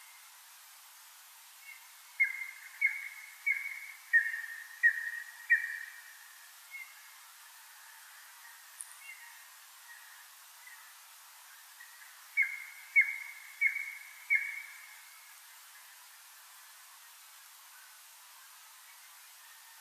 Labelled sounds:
Greater Spotted Eagle (Clanga clanga)